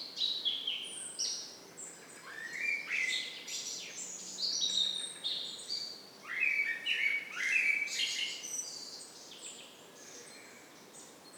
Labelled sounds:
Common Blackbird (Turdus merula)
- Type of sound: song